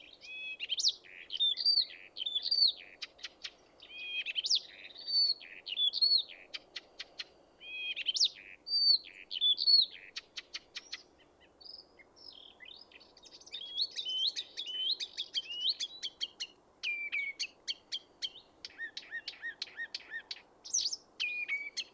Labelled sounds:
Blyth's Reed Warbler (Acrocephalus dumetorum)
- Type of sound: song